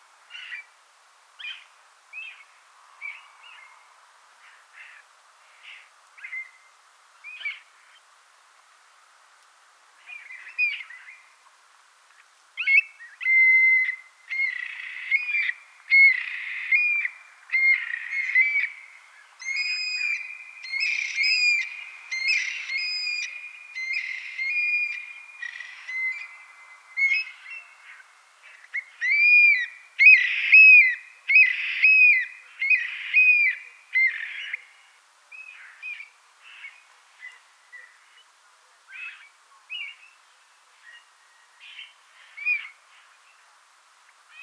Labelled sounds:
Eurasian Stone-curlew (Burhinus oedicnemus)
- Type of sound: call
- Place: La Capitana, Magliano, Grosseto, Italy
- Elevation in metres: 150
- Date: 2010-01-21 18:00
- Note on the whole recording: calls from several birds after sunset when leaving the winter roost